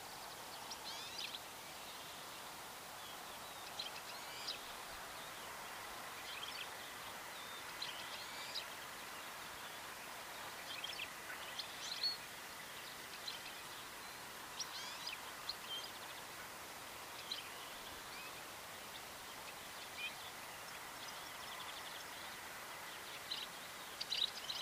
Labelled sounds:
European Goldfinch (Carduelis carduelis)
- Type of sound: call